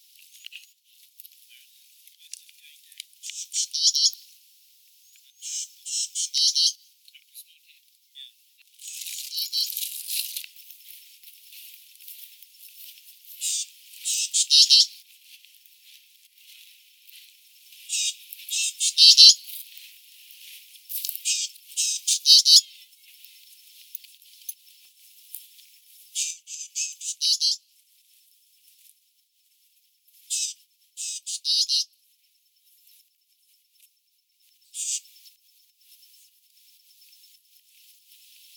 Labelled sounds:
Rattling Cisticola (Cisticola chiniana)
- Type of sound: call
- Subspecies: fricki
- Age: adult
- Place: Bale, Oromia, Ethiopia
- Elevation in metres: 1100
- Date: 2019-11-03 10:00
- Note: Single individual perched at top of large bush in open scrubland habitat